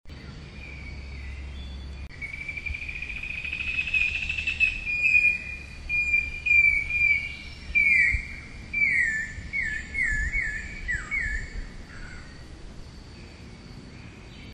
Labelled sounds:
Spotted Wood Kingfisher (Actenoides lindsayi)
- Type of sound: call
- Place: Mount Makiling, Luzon, Philippines
- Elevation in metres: 300
- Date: 2007-01-28 05:30